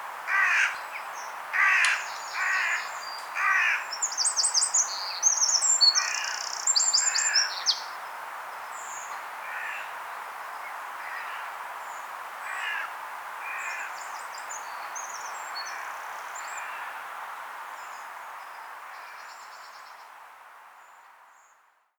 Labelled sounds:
Eurasian Wren (Troglodytes troglodytes)
- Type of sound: song